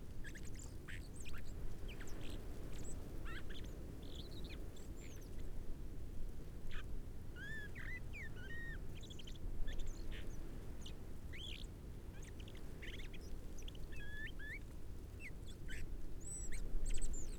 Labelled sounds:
Common Blackbird (Turdus merula)